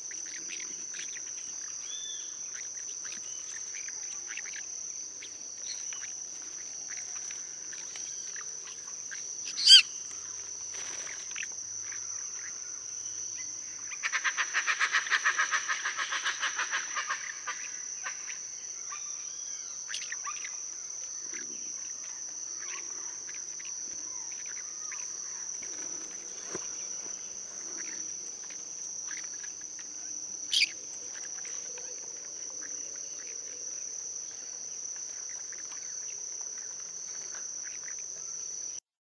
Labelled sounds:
Blaze-winged Parakeet (Pyrrhura devillei)
- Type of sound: call